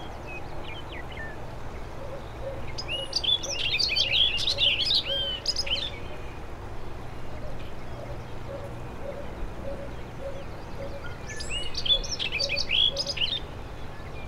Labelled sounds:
Orchard Oriole (Icterus spurius)
- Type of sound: song